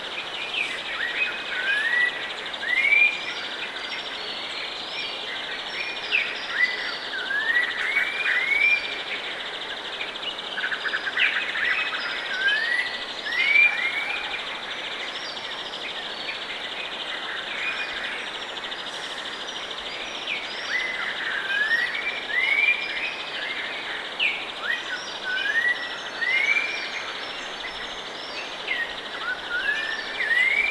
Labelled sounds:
Tanzanian Illadopsis (Illadopsis distans)
- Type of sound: call, song
- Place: Mafuta_to_Ubiri_Village_muddy_forest_road_artifical_halfway_point_South_Ukingu_(aka_Nguru)_Tanzania_(600-740m), Tanzania
- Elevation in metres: 660
- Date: 2021-08-31 06:24